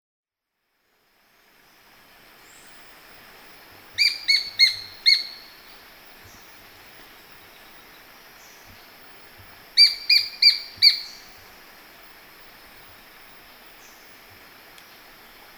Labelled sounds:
Black-billed Treehunter (Thripadectes melanorhynchus)
- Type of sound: song
- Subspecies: melanorhynchus
- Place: Ecuador Wildsumaco, 5km NW Guagua Sumaco, Napo, Ecuador
- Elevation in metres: 1450
- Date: 2011-03-01 7:40